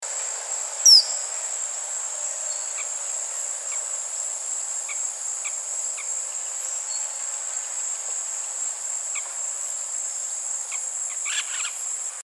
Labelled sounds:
Moluccan Starling (Aplonis mysolensis)
- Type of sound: call
- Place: north of Weda Resort, Central Halmahera, North Maluku (approx location), Indonesia
- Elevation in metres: 120
- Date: 2017-08-16 15:31